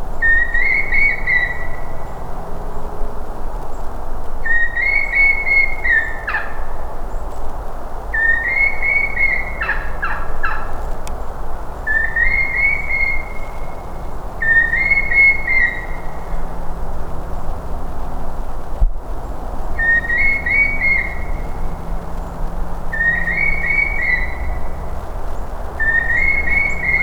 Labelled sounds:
Wild Turkey (Meleagris gallopavo)